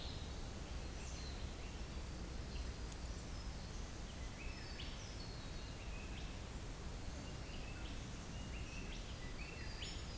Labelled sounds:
Australian Golden Whistler (Pachycephala pectoralis)
- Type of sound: song
- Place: Woondum National Park, Australia
- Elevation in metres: 100
- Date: 2015-09-07 06:35
- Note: Habitat: Eucalyptus grandis and/or E. saligna tall open forest +/- vine forest understorey. Other canopy species include E. microcorys, E. acmenoides, Lophostemon confertus, E. siderophloia, E. propinqua, Corymbia intermedia. Occurs in wet gullies. Song 3 syllables - Begins at 1.9 kHz to 4.6 kHz. This segment has 5 repetitions of this song